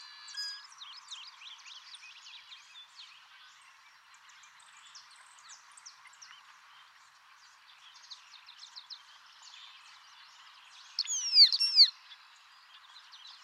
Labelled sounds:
Yellow-winged Blackbird (Agelasticus thilius)
- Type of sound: song